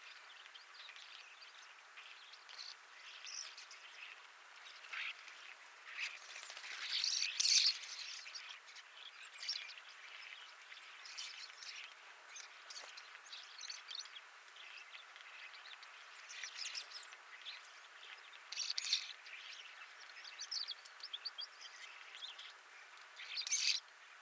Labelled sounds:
Common Starling (Sturnus vulgaris)